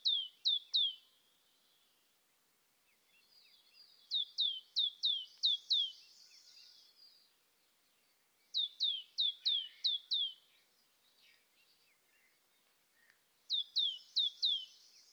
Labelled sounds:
Green-backed Tit (Parus monticolus)
- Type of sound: song